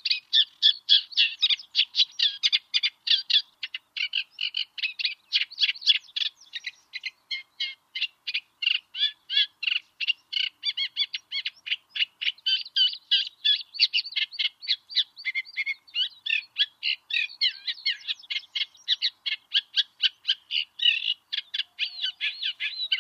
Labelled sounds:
Eurasian Reed Warbler (Acrocephalus scirpaceus)
- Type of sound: song